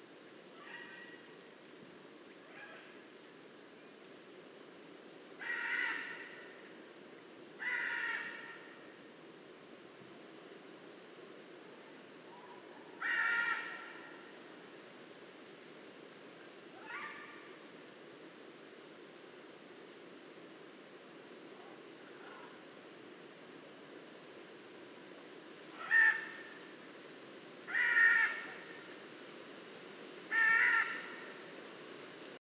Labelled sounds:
Red-and-green Macaw (Ara chloropterus)